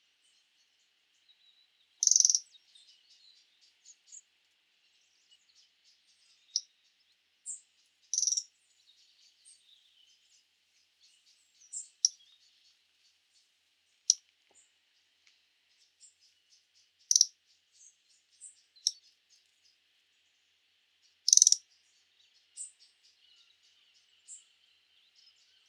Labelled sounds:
Red-breasted Flycatcher (Ficedula parva)
- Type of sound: call
- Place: Arrondissement de Quimper (near Île-de-Sein), Finistère, Bretagne, France
- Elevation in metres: 10
- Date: 2023-10-08 19:00